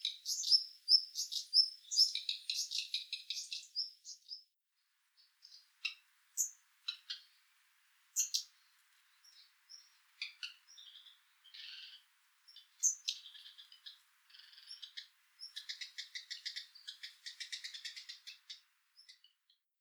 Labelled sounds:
Black Redstart (Phoenicurus ochruros)